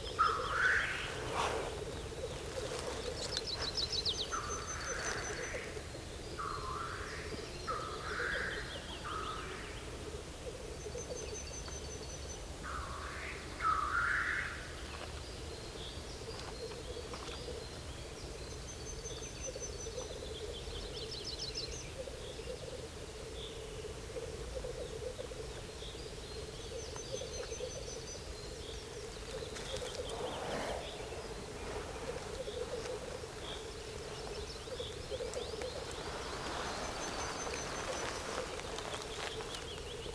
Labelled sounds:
Black Grouse (Lyrurus tetrix)
- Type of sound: song